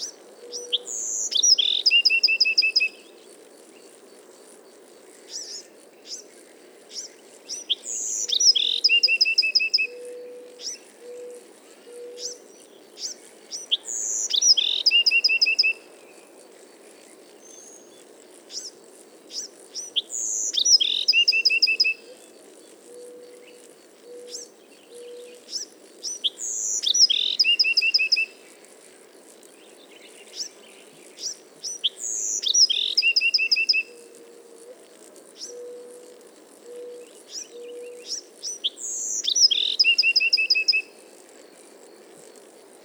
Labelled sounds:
Bewick's Wren (Thryomanes bewickii)